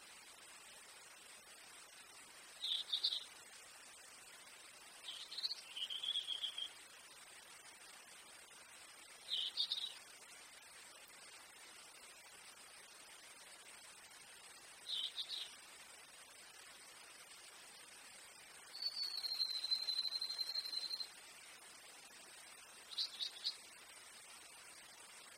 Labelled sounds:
Grey-throated Babbler (Stachyris nigriceps)
- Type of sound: call
- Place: Tapan Road, West Sumatra, Sumatra, Indonesia
- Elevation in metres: 1100
- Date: 2015-03-02 10:30